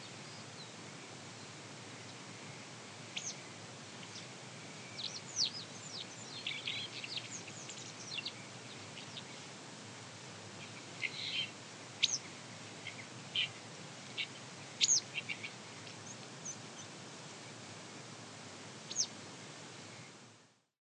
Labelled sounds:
Citrine Wagtail (Motacilla citreola)